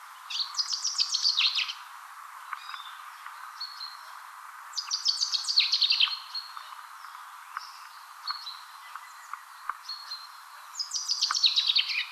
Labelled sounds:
Common Chaffinch (Fringilla coelebs)
- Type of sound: song